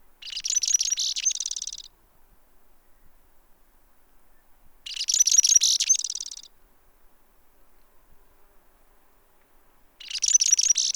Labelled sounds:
Black-throated Flowerpiercer (Diglossa brunneiventris)
- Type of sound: song